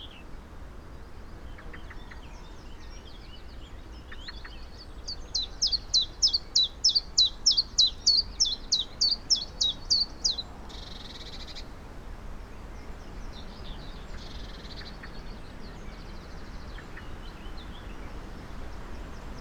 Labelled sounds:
Common Chiffchaff (Phylloscopus collybita)